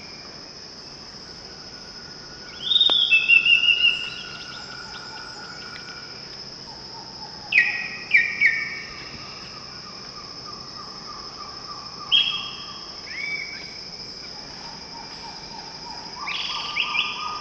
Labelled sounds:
Hauxwell's Thrush (Turdus hauxwelli)
- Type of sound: song